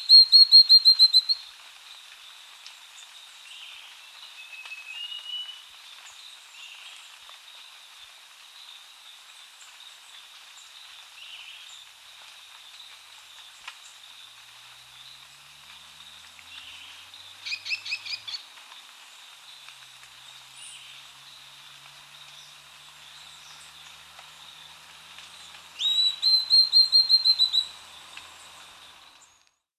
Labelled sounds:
Barred Becard (Pachyramphus versicolor)
- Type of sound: song